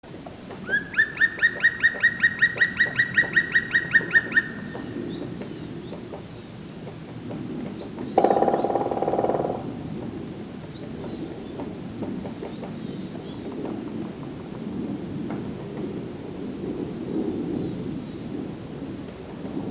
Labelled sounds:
Black Woodpecker (Dryocopus martius)
- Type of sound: drumming, song
- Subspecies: martius
- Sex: female
- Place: Zvenigovsky District, Mari El Republic, Russian Federation
- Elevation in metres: 70
- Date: 2015-03-15 08:30